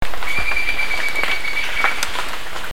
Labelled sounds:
White-eyed Tody-Tyrant (Hemitriccus zosterops)
- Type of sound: call
- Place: Cerros del Sira, Peru
- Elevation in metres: 700
- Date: 2010-07-20